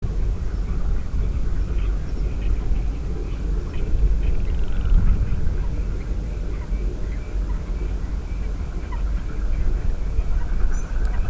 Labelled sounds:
Baillon's Crake (Zapornia pusilla)
- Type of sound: call
- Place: Sibirtsevo, Chernigovskiy rayon, Primorskiy kray, Russian Federation
- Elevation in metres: 70
- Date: 2015-05-22 02:30